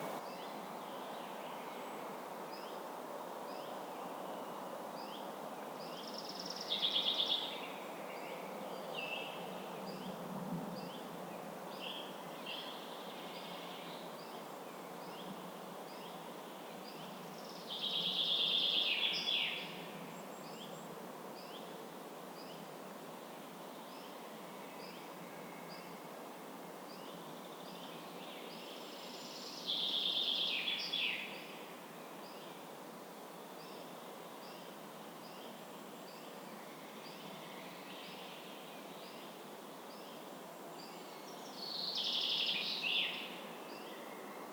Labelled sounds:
Common Chaffinch (Fringilla coelebs)
- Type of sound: alarm call, song
- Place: Fischach (near Augsburg), Schwaben, Bayern, Germany
- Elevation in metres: 500
- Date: 2016-06-14 13:30